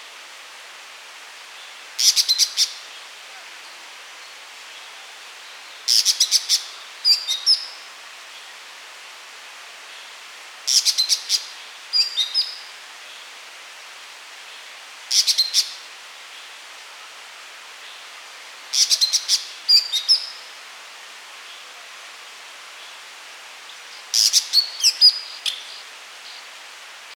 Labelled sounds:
Common Square-tailed Drongo (Dicrurus ludwigii)
- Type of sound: song